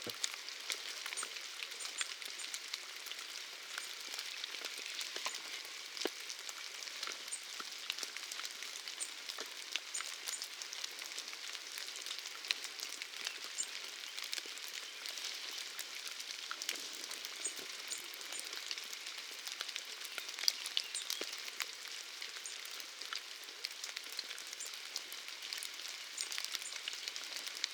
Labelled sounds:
European Robin (Erithacus rubecula)